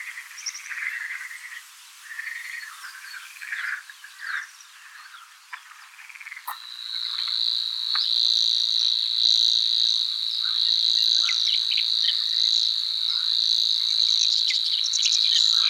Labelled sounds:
Savi's Warbler (Locustella luscinioides)
- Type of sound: song
- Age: adult
- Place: Lauwersoog, Het Hogeland, Groningen, Netherlands
- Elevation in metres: 0
- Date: 2021-06-03 10:30